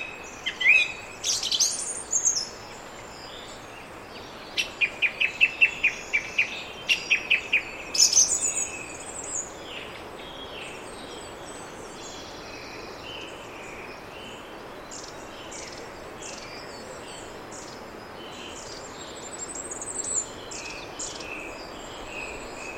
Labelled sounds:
Song Thrush (Turdus philomelos)
- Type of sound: song